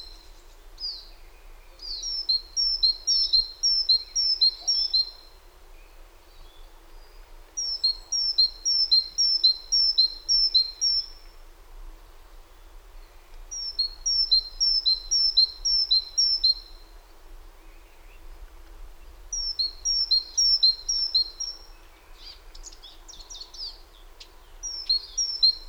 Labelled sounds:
Great Tit (Parus major)
- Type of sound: song